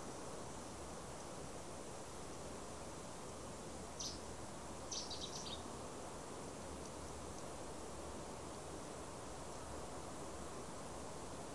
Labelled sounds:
Cetti's Warbler (Cettia cetti)
- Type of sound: song